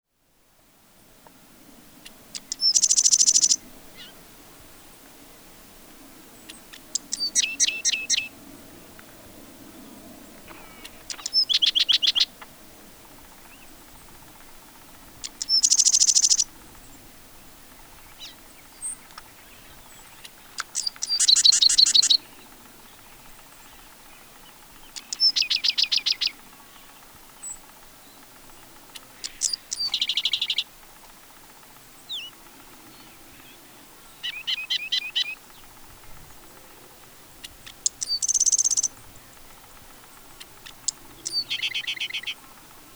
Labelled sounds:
Grass Wren (Cistothorus platensis)
- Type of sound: canto
- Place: PARNA da Canastra - Parte alta, Sao Roque de Minas-MG, Minas Gerais, Brazil
- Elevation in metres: 1400
- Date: 2017-07-21 07:45
- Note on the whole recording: habitat:Cerrado de altitude; recorder:Sony PCM-M10; microphone:Sennheiser ME-066; volume setting:6.; weather:Ensolarado